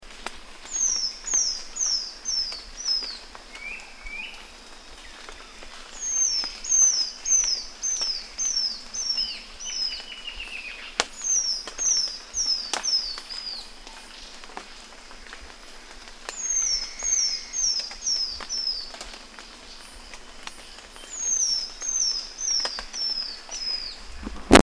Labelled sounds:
White-eyed Stipplethroat (Epinecrophylla leucophthalma)
- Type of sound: song
- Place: Uruará, Uruará, Pará, Brazil
- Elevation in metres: 150
- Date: 2017-08-22 07:30